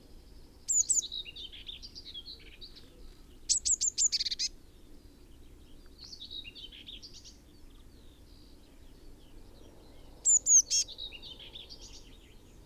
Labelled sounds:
Eurasian Blue Tit (Cyanistes caeruleus)
- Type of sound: call